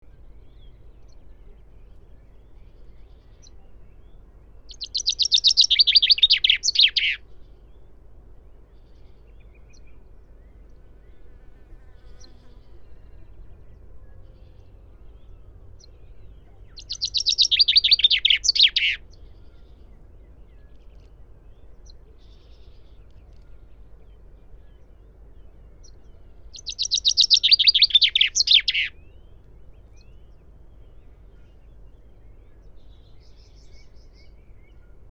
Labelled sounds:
Common Chaffinch (Fringilla coelebs)
- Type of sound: song
- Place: Te Oka, Christchurch City, Canterbury, New Zealand
- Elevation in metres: 400
- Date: 2013-10-17 09:00